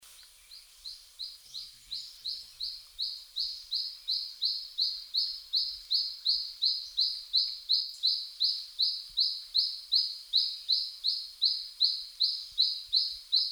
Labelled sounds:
Little Spiderhunter (Arachnothera longirostra)
- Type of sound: song
- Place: Bhati, South Goa, Goa, India
- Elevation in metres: 340
- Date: 2015-11-15 11:00